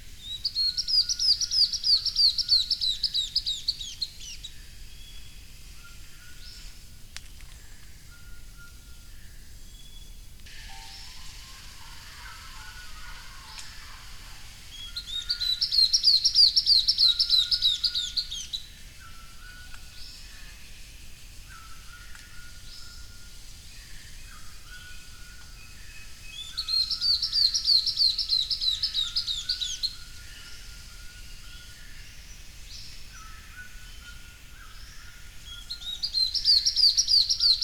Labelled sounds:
Spot-backed Antbird (Hylophylax naevius)
- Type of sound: song